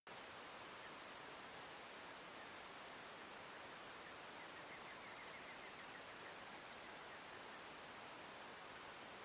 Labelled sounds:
Common Shelduck (Tadorna tadorna)
- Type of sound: nocturnal flight call
- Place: Great Britain (near Wallington), Greater London, England, United Kingdom
- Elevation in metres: 80
- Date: 2020-05-09 01:19
- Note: Slightly modified with High Pass Filter. Recorded at night using Tascam DR-05x recorder and a Depusheng Shotgun Microphone from my suburban, South London garden